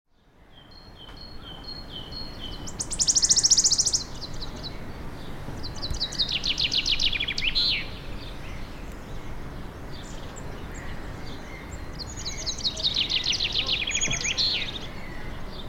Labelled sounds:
Wood Warbler (Phylloscopus sibilatrix)
- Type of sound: song
- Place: Delta de la Dranse, Haute-Savoie, France
- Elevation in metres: 380
- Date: 2013-05-02